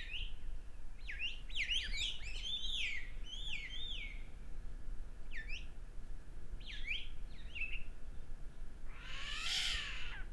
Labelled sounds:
Tristram's Starling (Onychognathus tristramii)